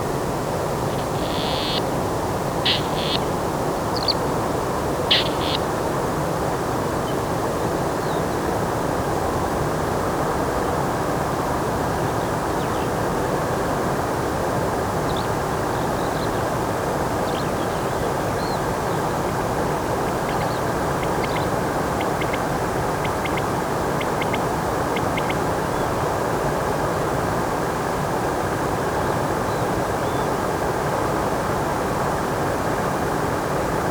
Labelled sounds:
Grey Partridge (Perdix perdix)
- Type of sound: song
- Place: Parc de Saint-Cloud (near Saint-Cloud), Hauts-de-Seine, Île-de-France, France
- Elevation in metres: 130
- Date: 2019-08-16 07:00